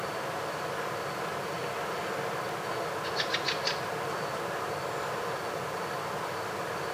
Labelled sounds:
Fieldfare (Turdus pilaris)
- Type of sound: nocturnal flight call
- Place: Montpellier, Hérault, Occitanie, France
- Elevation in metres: 40
- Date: 2022-11-17 00:11